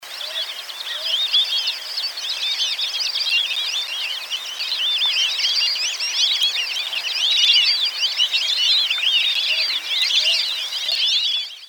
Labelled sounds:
White-faced Whistling Duck (Dendrocygna viduata)
- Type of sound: call
- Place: Uruguaiana, Rio Grande do Sul, Brazil
- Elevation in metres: 75
- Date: 2004-08-25 12:49
- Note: Wetland between São Borja and Uruguaiana. Sounds of a large flock on the ground